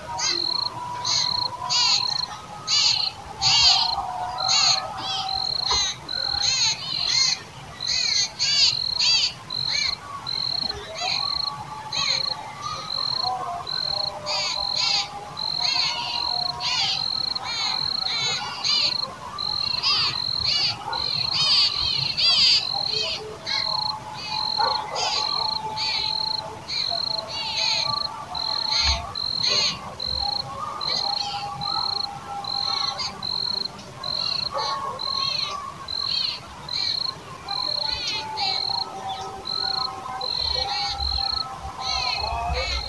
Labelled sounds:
Large Grey Babbler (Argya malcolmi)